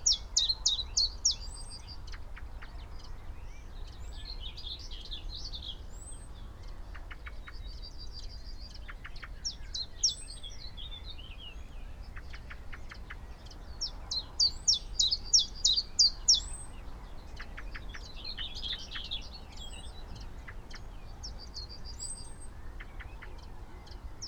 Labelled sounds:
Common Chiffchaff (Phylloscopus collybita)